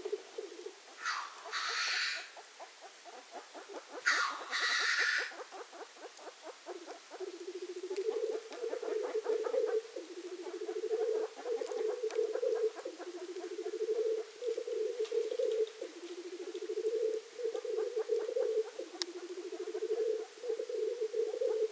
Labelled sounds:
Black Grouse (Lyrurus tetrix)